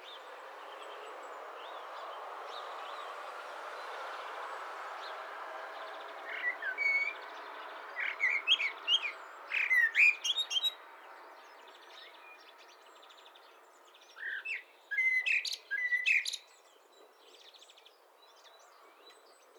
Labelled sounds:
Common Blackbird (Turdus merula)
- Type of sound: song